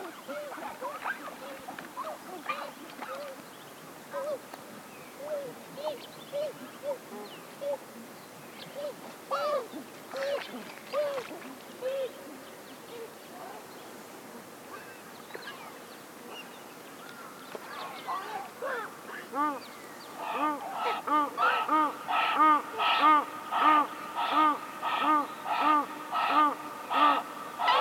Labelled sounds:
African Sacred Ibis (Threskiornis aethiopicus)
- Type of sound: call